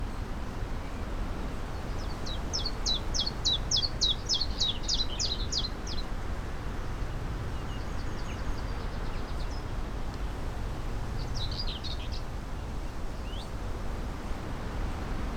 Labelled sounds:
Common Chiffchaff (Phylloscopus collybita)
- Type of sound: call, song
- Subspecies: collybita
- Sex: male
- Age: adult
- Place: Ryedale District, (near Helperthorpe), North Yorkshire, England, United Kingdom
- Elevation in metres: 80
- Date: 2022-05-27 07:42
- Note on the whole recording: Chiffchaff song ... call ... xlr SASS pointing skywards on tripod to Zoom H5 ... unattended time edited from extended recording ... very windy ... male and female present ... dog and cyclist